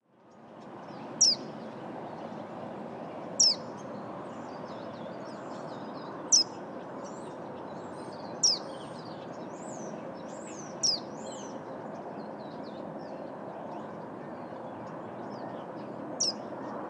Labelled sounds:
Verdin (Auriparus flaviceps)
- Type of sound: call
- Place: Cattle Call Park, Brawley, Imperial County, California, United States
- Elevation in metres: -50
- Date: 2017-02-15 7:29
- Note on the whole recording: Again this bird was directly above me in tree at edge of park. Likely the same individual as at 7:17 and 7:22. Noted at least 2 different sounding call notes, one sounding like it was cut short